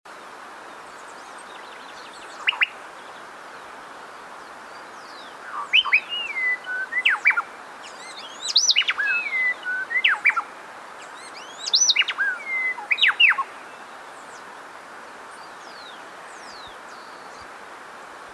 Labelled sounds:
Whiskered Wren (Pheugopedius mystacalis)
- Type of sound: song
- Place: Rio de la Plata valley, Carchi, Ecuador
- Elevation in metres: 1250
- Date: 2016-05-10 07:30
- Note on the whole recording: In a pasture with just a few bushes